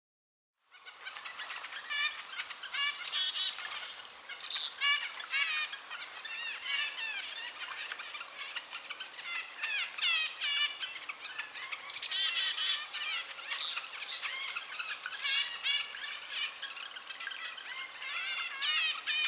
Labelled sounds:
Red-breasted Nuthatch (Sitta canadensis)
- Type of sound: call
- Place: Poplar Lake Campground area, near Gunflint Trail (near Grand Marais), Cook County, Minnesota, United States
- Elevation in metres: 600
- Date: 2014-10-27 15:17